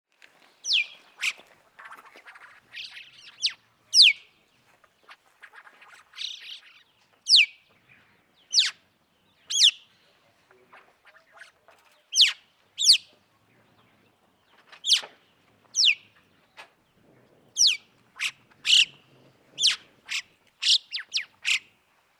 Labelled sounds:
Alpine Chough (Pyrrhocorax graculus)
- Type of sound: song
- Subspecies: graculus
- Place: Oukaimeden, Morocco
- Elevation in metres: 2600
- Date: 2014-03-14 7:00